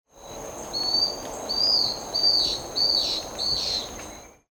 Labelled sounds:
Scaled Antbird (Drymophila squamata)
- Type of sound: song
- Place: Nazaré, Bahia., Brazil
- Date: 2007-08-18 8:40